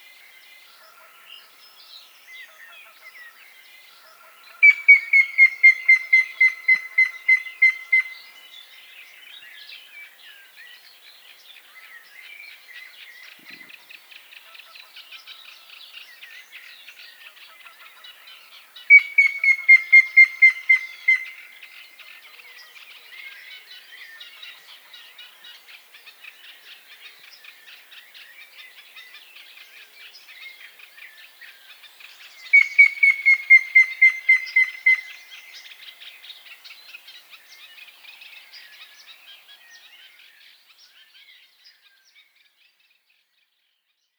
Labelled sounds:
Grey-headed Woodpecker (Picus canus)
- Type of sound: song